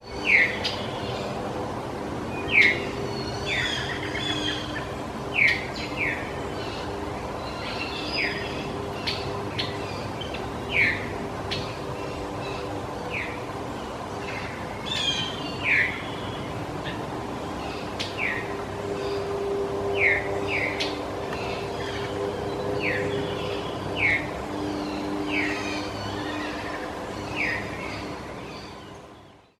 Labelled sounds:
Veery (Catharus fuscescens)
- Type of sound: call
- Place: Nockamixon SP, Bucks County, Pennsylvania, United States
- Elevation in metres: 120
- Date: 2015-07-22 08:39